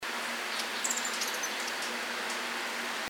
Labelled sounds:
Broad-billed Hummingbird (Cynanthus latirostris)
- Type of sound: call, chase calls
- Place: SW Patagonia, Arizona, United States
- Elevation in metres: 1200
- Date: 2012-08-25 16:30